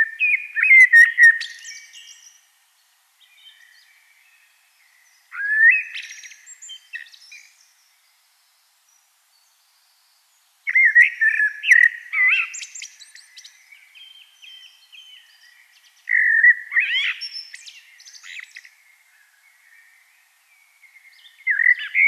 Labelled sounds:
Common Blackbird (Turdus merula)
- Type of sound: song